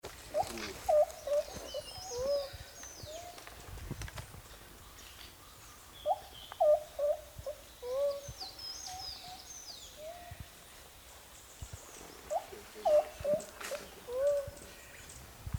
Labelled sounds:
Plumbeous Pigeon (Patagioenas plumbea)
- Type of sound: song
- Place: Intervales State Park. Carmo road, Brazil
- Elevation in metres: 800
- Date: 2011-11-06
- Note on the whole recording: two birds duetting